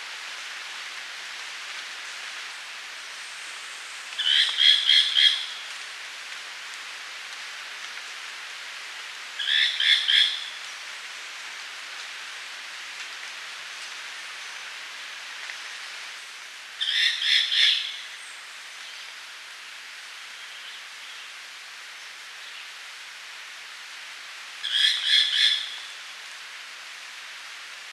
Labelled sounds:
Pernambuco Foliage-gleaner (Automolus lammi)
- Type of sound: song